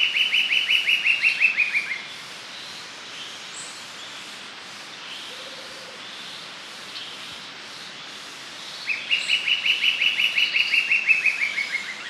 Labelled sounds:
Planalto Woodcreeper (Dendrocolaptes platyrostris)
- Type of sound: song